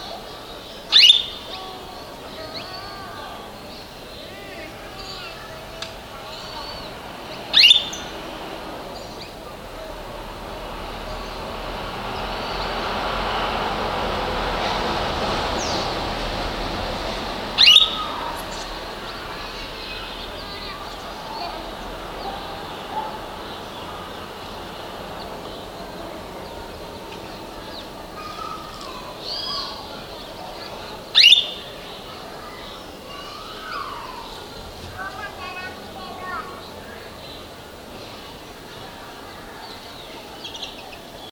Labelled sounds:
Mottle-backed Elaenia (Elaenia gigas)
- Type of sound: call